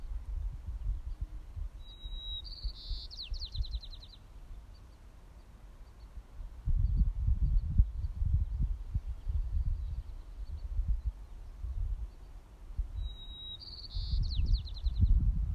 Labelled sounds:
White-crowned Sparrow (Zonotrichia leucophrys)
- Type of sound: song
- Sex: male
- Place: San Francisco Peninsula (near San Francisco), San Francisco County, California, United States
- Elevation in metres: 10
- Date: 2020-05-02 16:30
- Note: An unusual song, could be a juvenile practicing or a local dialect in the Presidio